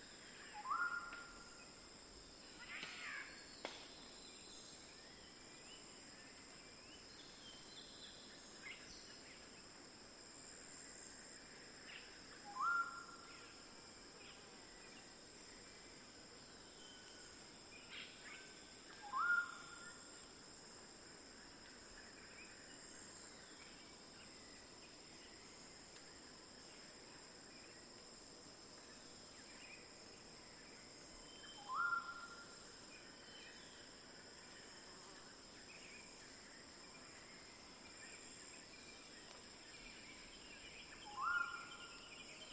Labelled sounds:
Western Oriole (Oriolus brachyrynchus)
- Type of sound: song
- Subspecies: brachyrynchus
- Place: Parc National du Banco, Ivory Coast
- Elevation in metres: 30
- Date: 2016-12-19 11:30